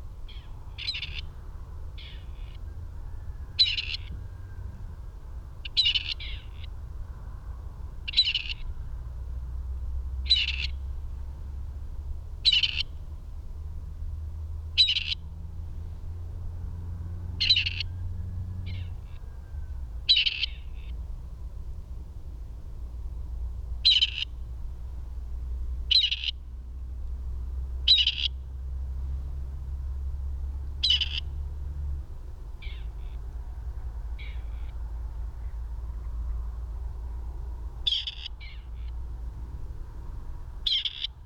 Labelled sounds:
Grey Partridge (Perdix perdix)
- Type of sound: call